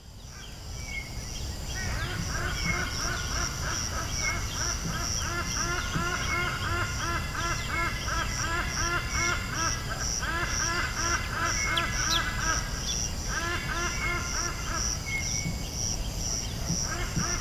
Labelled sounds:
Black-and-white-casqued Hornbill (Bycanistes subcylindricus)
- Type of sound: call, song
- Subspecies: subquadratus
- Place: Uganda Botanical Gardens Entebbe, Wakisso District, Uganda
- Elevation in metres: 1100
- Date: 2013-06-09 07:00